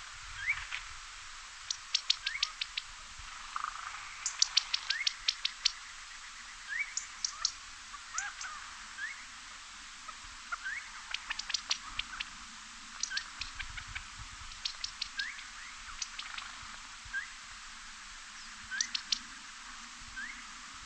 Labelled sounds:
California Quail (Callipepla californica)